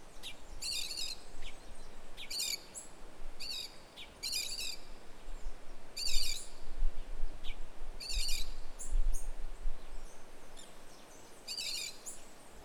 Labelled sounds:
Maroon-tailed Parakeet (Pyrrhura melanura)
- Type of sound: call